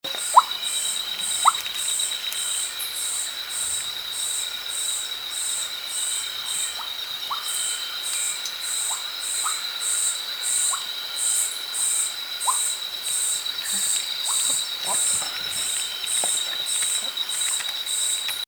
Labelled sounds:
Pauraque (Nyctidromus albicollis)
- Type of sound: call
- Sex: female, male
- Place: Reserva Ecológica de Guapi Açu (REGUA), RJ, Brazil
- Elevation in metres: 30
- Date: 2017-09-07 22:00
- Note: Pair calling and flying around in the middle of a road. Possibly some sort of courtship flight and vocalization? About 30-50ft away